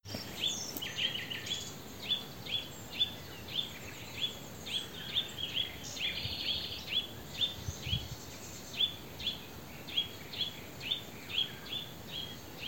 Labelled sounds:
Common Chaffinch (Fringilla coelebs)
- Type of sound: alarm call, call
- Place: Cuenca Alta del Manzanares (near Soto del Real), Madrid, Comunidad de Madrid, Spain
- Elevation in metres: 900
- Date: 2020-05-02 10:03